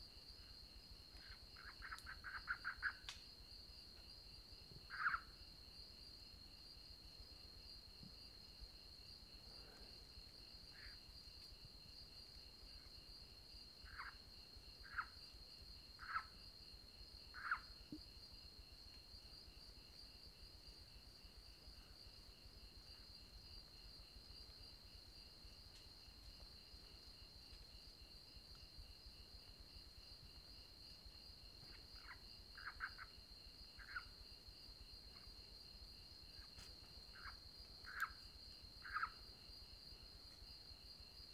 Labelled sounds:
Elf Owl (Micrathene whitneyi)
- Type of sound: begging call, call, hatchling or nestling
- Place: Mogollon, Catron County, New Mexico, United States
- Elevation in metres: 1640
- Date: 2009-07-09 21:00